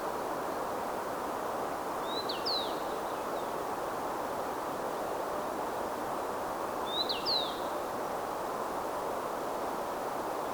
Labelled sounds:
Common Rosefinch (Carpodacus erythrinus)
- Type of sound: song